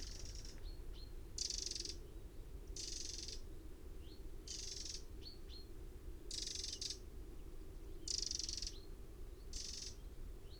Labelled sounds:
Eurasian Wren (Troglodytes troglodytes)
- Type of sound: call
- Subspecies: troglodytes
- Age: adult
- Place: Ryedale District (near West Lutton), North Yorkshire, England, United Kingdom
- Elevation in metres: 100
- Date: 2021-09-09 07:26
- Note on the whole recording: Wren call ... not edited ... background noise